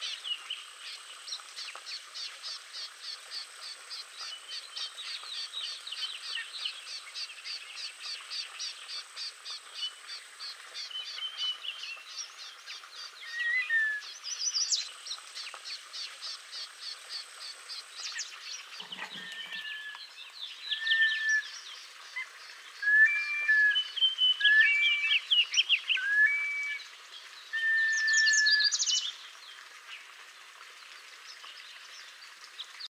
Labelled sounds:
Grey Hawk (Buteo plagiatus)
- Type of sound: subsong